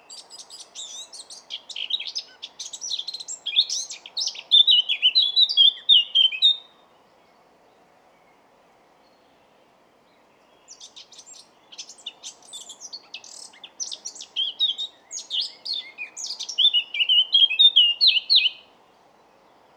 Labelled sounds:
Eurasian Blackcap (Sylvia atricapilla)
- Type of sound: song